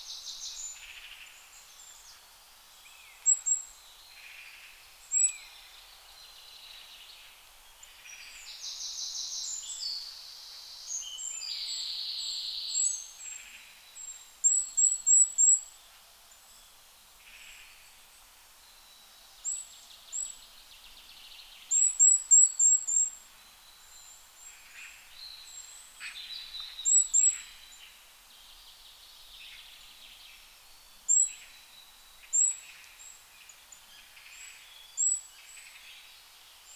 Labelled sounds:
Common Firecrest (Regulus ignicapilla)
- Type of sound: song